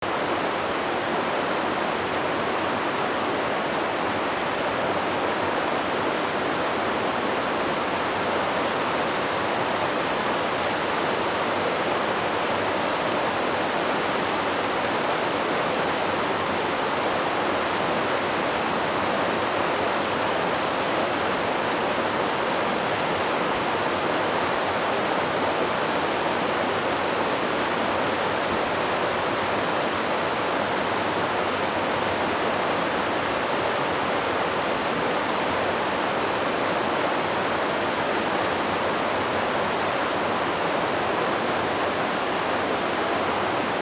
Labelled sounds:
Blue Whistling Thrush (Myophonus caeruleus)
- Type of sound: call
- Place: Wuyishan, Jianxi (outside of protected area, along entrance road), China
- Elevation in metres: 400
- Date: 2010-09-30 08:00
- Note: altitude is a guess